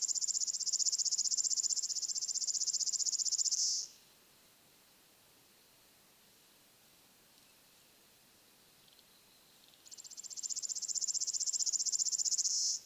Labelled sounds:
River Warbler (Locustella fluviatilis)
- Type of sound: song